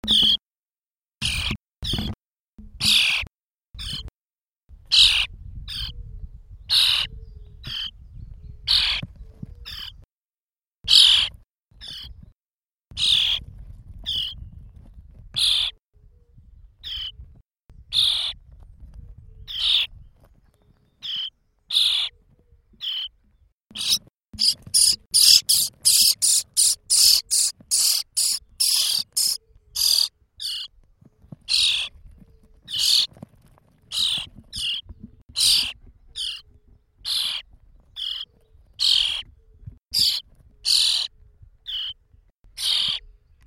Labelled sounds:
Common Starling (Sturnus vulgaris)
- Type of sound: begging call
- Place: Gmina Milicz (near Niesułowice), milicki, Województwo dolnośląskie, Poland
- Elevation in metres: 110
- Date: 2016-05-07 13:30
- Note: From recording removed noise